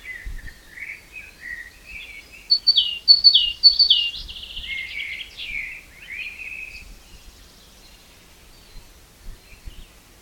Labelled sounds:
Great Tit (Parus major)
- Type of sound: song